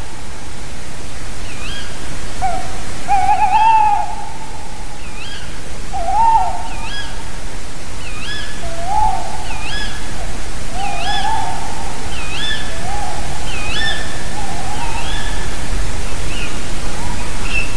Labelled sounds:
Tawny Owl (Strix aluco)